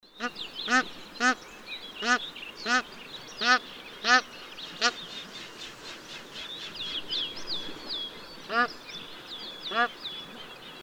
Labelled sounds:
Bar-headed Goose (Anser indicus)
- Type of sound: call in flight,wing sound
- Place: Ider Gol, Mongolia
- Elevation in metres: 2230
- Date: 2013-05-25 05:41